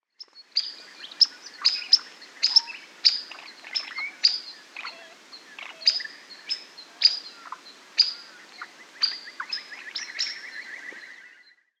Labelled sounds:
Black-fronted Dotterel (Elseyornis melanops)
- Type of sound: call
- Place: Tibooburra, New South Wales, Australia
- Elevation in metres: 180
- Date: 2016-09-06 06:30